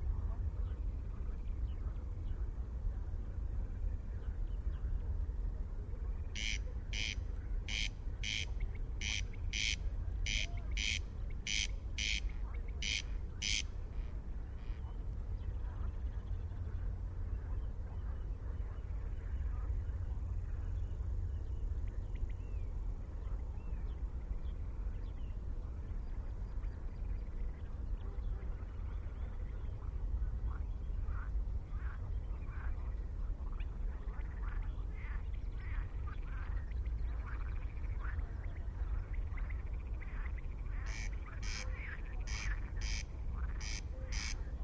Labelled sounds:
Corn Crake (Crex crex)
- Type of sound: song